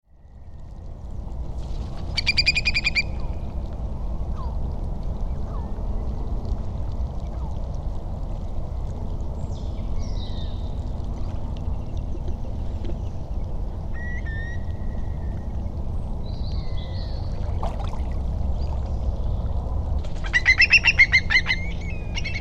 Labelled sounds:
Eurasian Whimbrel (Numenius phaeopus)
- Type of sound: flight call
- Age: adult, juvenile
- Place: Praia de Mañóns, Boiro, Galicia, Spain
- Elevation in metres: 0
- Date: 2022-11-18 15:00